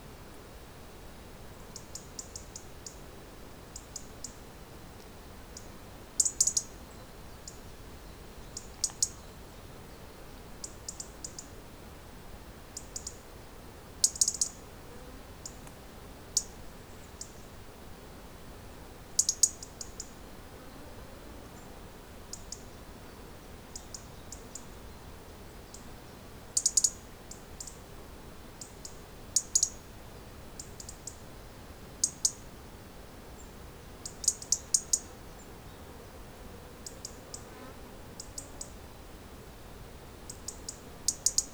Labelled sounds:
European Robin (Erithacus rubecula)
- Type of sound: call